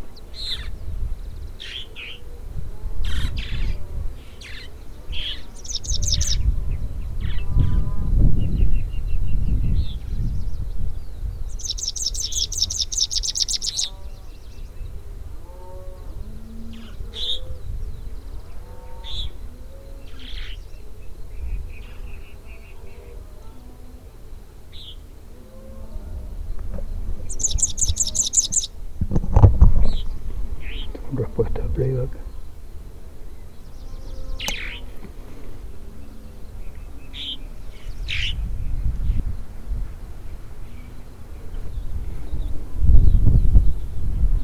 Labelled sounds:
Greater Yellow Finch (Sicalis auriventris)
- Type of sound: song